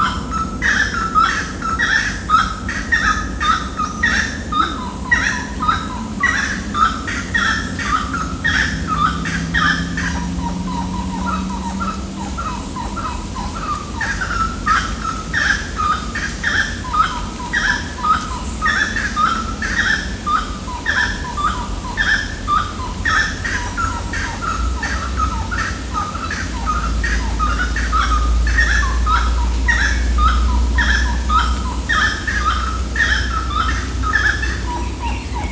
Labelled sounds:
Grey-cowled Wood Rail (Aramides cajaneus)
- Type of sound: song